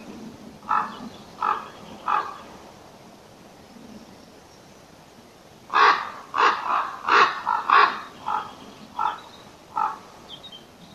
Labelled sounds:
Northern Raven (Corvus corax)
- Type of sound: call